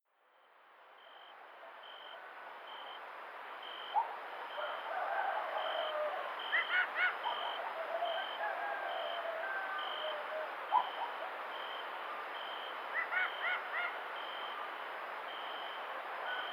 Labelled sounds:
Eurasian Eagle-Owl (Bubo bubo)
- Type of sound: alarm call
- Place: Achaia, Western Greece, Peloponnisos Dytiki Ellada ke Ionio, Greece
- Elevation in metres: 0
- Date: 2017-08-06 05:21